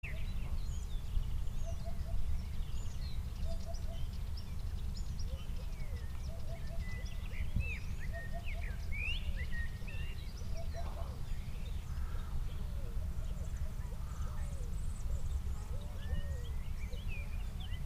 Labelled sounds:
Eurasian Hoopoe (Upupa epops)
- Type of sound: call, song
- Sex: female, male
- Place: lora del río, sevilla, andalucía, Spain
- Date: 2014-03-15
- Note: First male song and finally salutations of the pair. Bird very far. Mediterranean mixed forest with Pinus Pinea, Olea Europaea and Quercus Spp, with much bush of Mirtus Comunis, Cistus Spp and another species. Pájaro bastante lejano. Primero el macho canta y finalmente se oye cómo la pareja se saluda. Bosque mediterráneo de pinos, olivos y encinas con abundante matorral de mirto, jara y otras especies